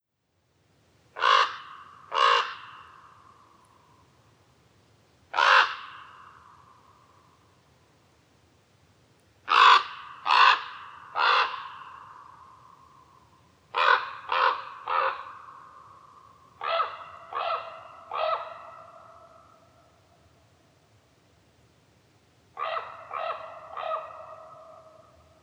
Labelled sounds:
Northern Raven (Corvus corax)
- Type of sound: call
- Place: Styggrubba, Vilhelmina Municipality, Västerbottens län, Sweden
- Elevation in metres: 550
- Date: 2022-09-21 16:00